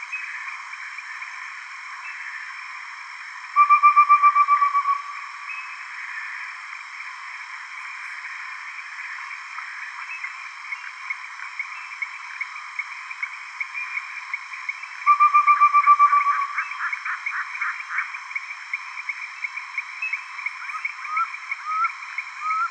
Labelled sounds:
Amazonian Pygmy Owl (Glaucidium hardyi)
- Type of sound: song